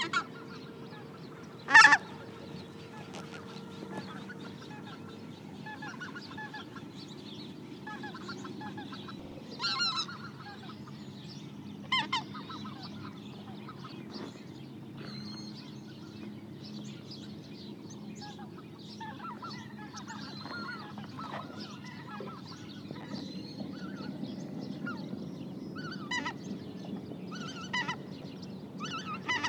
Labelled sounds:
Greater White-fronted Goose (Anser albifrons)
- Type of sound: flight call